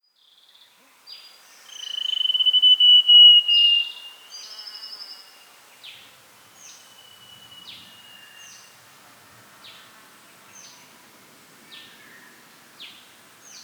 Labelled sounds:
Dark-backed Sibia (Heterophasia melanoleuca)
- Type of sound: song
- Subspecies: radcliffei
- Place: KM34.5 Ridge Fork, Doi Inthanon National Park, Thailand
- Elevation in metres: 1600
- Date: 2021-03-25 16:58